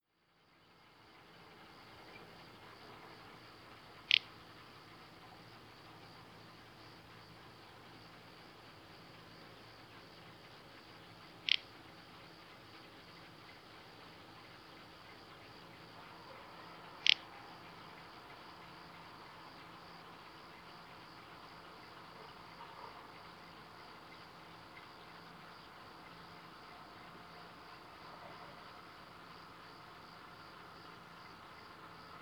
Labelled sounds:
Little Bustard (Tetrax tetrax)
- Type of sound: song
- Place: La Litera (near Tamarite de Litera), Huesca, Aragón, Spain
- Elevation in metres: 220
- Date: 2021-06-20 21:30